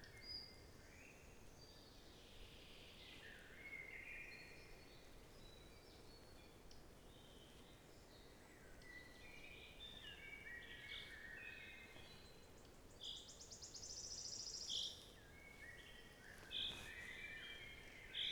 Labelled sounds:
Wood Warbler (Phylloscopus sibilatrix)
- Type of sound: song